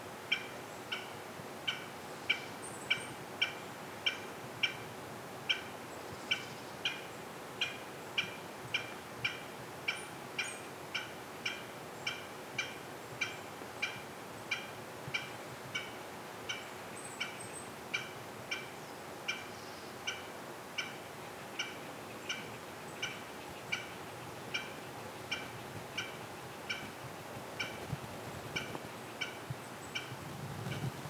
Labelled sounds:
Japanese Green Woodpecker (Picus awokera)
- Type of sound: call
- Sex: male
- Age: adult
- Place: 空庭 CAMP SITE (near Suzaka), Nagano, Japan
- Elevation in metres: 1400
- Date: 2023-10-23 07:30